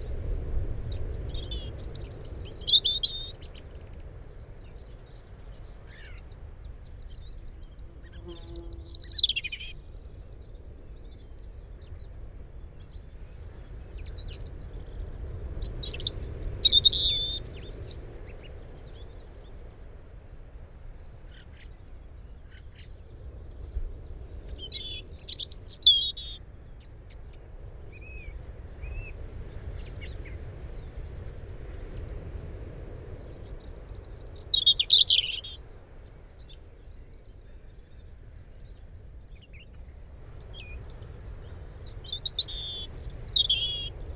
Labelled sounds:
European Robin (Erithacus rubecula)
- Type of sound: song